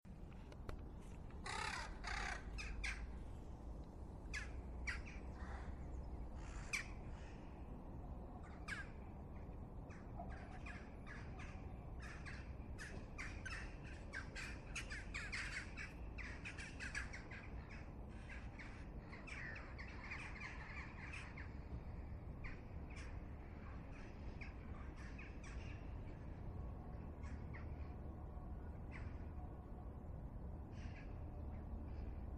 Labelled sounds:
Western Jackdaw (Coloeus monedula)
- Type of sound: call, flight call
- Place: Genneper Parken, Eindhoven, Noord-Brabant, Netherlands
- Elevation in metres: 20
- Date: 2017-11-06 09:48